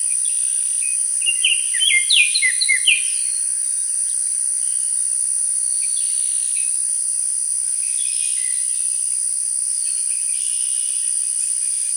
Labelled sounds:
Baltimore Oriole (Icterus galbula)